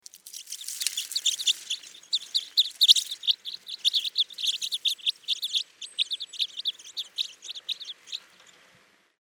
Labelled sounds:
Red Crossbill (Loxia curvirostra)
- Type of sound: flight call
- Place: Vysoké Tatry, Poprad District, Prešov Region, Slovakia
- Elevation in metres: 1300
- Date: 2016-12-29 14:00
- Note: Flushed by Sparrowhawk